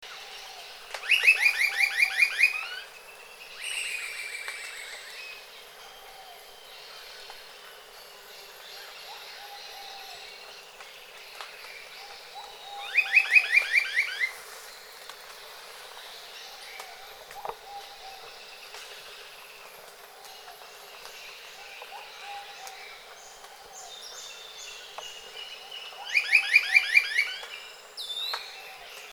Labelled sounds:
Red-billed Scythebill (Campylorhamphus trochilirostris)
- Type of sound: song
- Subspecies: devius
- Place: Purus River, Boca do Acre, State of Amazonas, Brazil
- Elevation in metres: 150
- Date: 2017-06-21 06:30
- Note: FCF02134 - Fonoteca Casa da Floresta